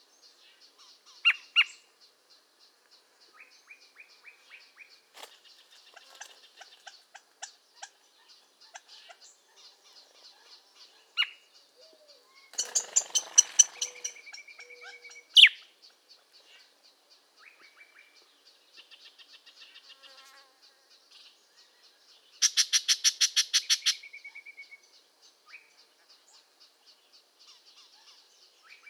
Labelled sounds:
Yellow-breasted Chat (Icteria virens)
- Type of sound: song